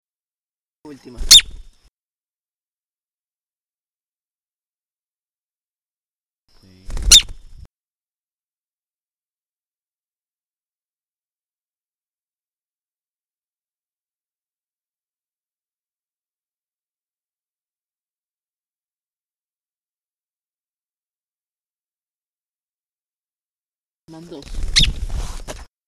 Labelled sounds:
Immaculate Antbird (Myrmeciza immaculata)
- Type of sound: Calls in hand
- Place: Santa Cecilia, Serrania de San Lucas, Colombia
- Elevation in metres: 1550
- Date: 2010-01-09 09:00